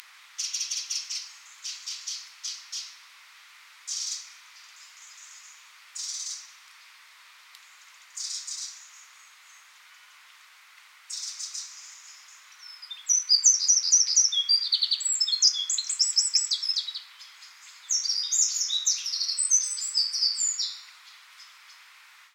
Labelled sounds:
Eurasian Wren (Troglodytes troglodytes)
- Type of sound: call, song
- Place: Frankfurt am Main, Darmstadt, Hessen, Germany
- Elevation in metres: 140
- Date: 2018-11-09 07:00